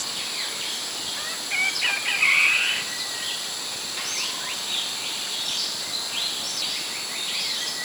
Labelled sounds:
Raffles's Malkoha (Rhinortha chlorophaea)
- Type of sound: call
- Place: Gomantong Caves, Kinabatangan, Sabah, Borneo, Malaysia
- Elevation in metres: 30
- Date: 1982-12-12 09:00
- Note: Old secondary forest along overgrown track